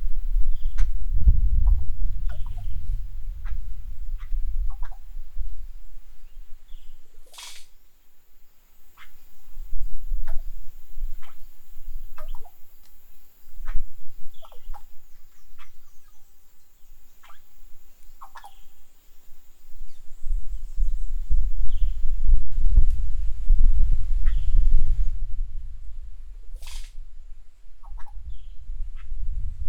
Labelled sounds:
Chestnut-headed Oropendola (Psarocolius wagleri)
- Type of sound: song